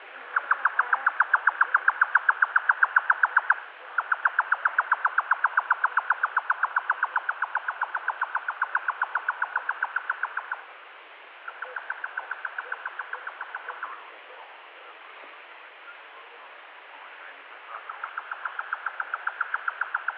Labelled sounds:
Grey Nightjar (Caprimulgus jotaka)
- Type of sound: song
- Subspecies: jotaka
- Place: Bereiven Monastery, Mongolia
- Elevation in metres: 1325
- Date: 2010-07-25 21:00